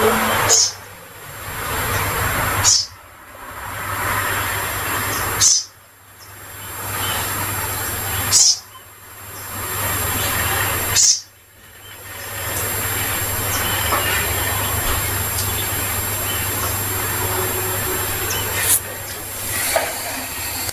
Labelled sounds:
House Wren (Troglodytes aedon)
- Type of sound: call